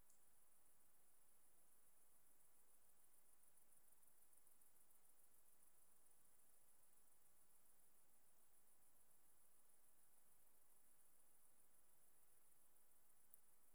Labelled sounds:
Speckled Bush-cricket (Leptophyes punctatissima)
- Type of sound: calling song